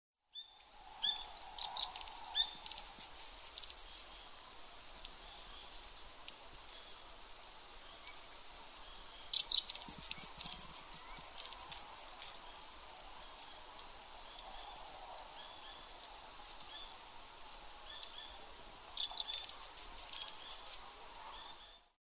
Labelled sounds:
Tyrian Metaltail (Metallura tyrianthina)
- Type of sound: call
- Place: Guaramacal NP, Trujillo, Venezuela
- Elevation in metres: 1600
- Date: 1997-12-30 08:00
- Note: ID certainty 100%. (Archiv. tape 64 side A track 19 seq. A)